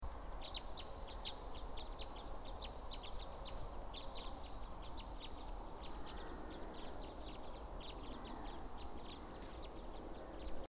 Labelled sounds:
Red Crossbill (Loxia curvirostra)
- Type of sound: flight call
- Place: Great Britain, Northamptonshire, England, United Kingdom
- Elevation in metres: 80
- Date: 2021-01-03 08:00
- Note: Mixed calls (N4 and N6 types) from flock of c20 birds